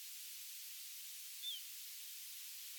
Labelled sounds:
Little Ringed Plover (Charadrius dubius)
- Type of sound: flight call
- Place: Bremerhaven, Bremen, Germany
- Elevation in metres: 10
- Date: 2020-04-04 22:00
- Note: Noctual call